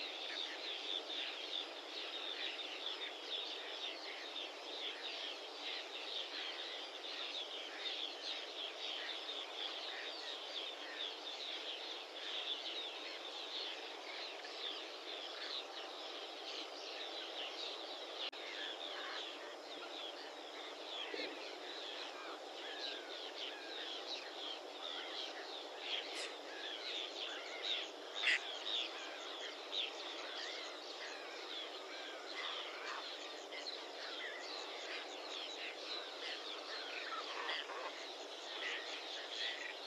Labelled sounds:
Whiskered Tern (Chlidonias hybrida)